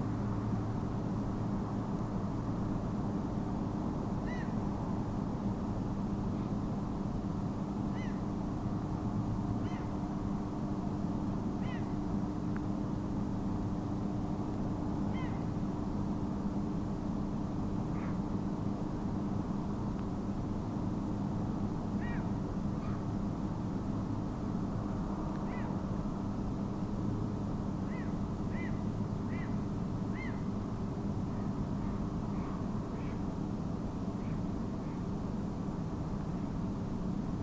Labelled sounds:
Common Gull (Larus canus)
- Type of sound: nocturnal flight call